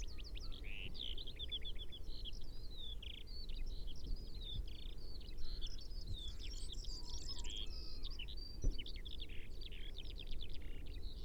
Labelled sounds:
Eurasian Skylark (Alauda arvensis)
- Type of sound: song